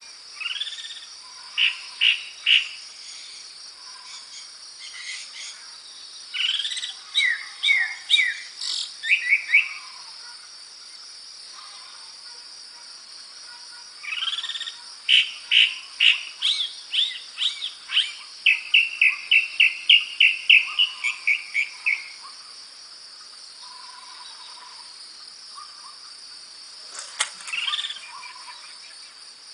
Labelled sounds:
Chalk-browed Mockingbird (Mimus saturninus)
- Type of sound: song
- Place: Doutor Pedrinho, Santa Catarina, Brazil
- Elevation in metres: 500
- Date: 2012-07-22 16:28